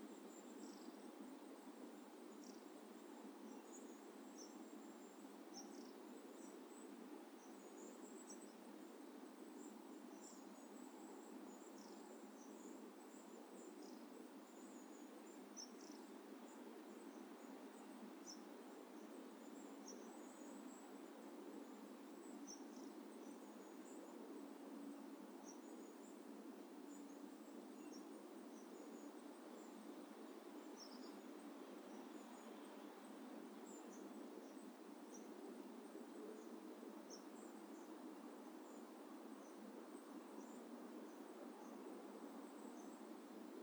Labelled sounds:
Long-tailed Tit (Aegithalos caudatus)